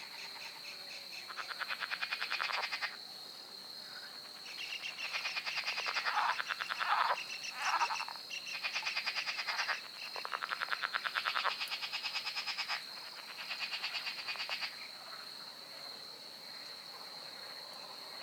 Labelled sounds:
White-throated Kingfisher (Halcyon smyrnensis)